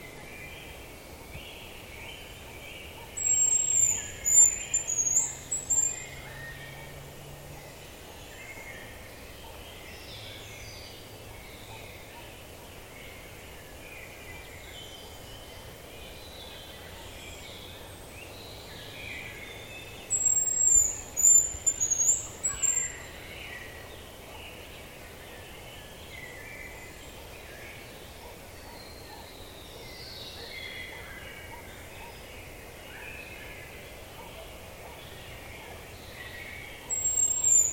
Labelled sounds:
Hazel Grouse (Tetrastes bonasia)
- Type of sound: song
- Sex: male
- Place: Gmina Kuźnica (near Kowale), sokólski, podlaskie, Poland
- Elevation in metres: 170
- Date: 2017-03-31 17:00